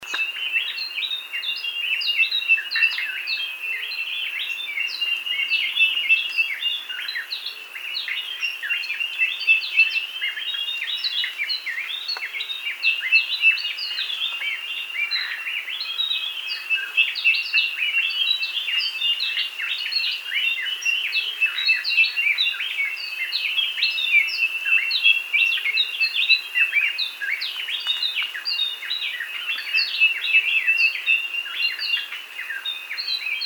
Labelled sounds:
Hermit Wood Wren (Henicorhina anachoreta)
- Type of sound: song
- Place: San Lorenzo Ridge, Santa Marta Mts, Magdalena, Colombia
- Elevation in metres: 2590
- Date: 2012-04-15 07:14
- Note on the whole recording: High altitude montane forest. Thanks to Paula Caycedo for ID